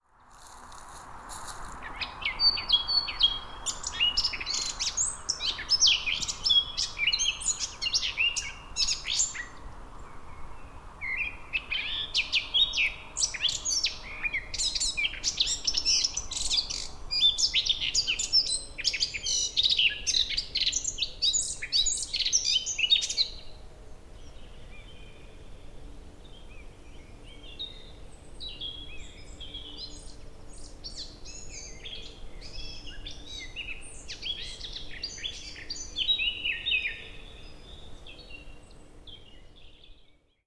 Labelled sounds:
Eurasian Blackcap (Sylvia atricapilla)
- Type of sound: song
- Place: Arrondissement de Poitiers (near Béruges), Vienne, Nouvelle-Aquitaine, France
- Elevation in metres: 130
- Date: 2021-04-18 11:30